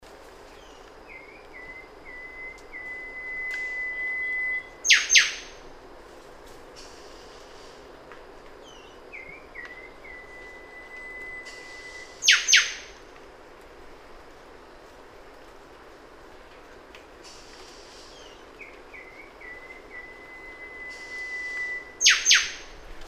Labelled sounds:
Chestnut-backed Jewel-babbler (Ptilorrhoa castanonota)
- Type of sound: song
- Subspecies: castanonota
- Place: Arfak Mountain Trek, Ciraubri camp, Irian Jaya Barat, Indonesia
- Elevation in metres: 1600
- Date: 2009-07-19 10:00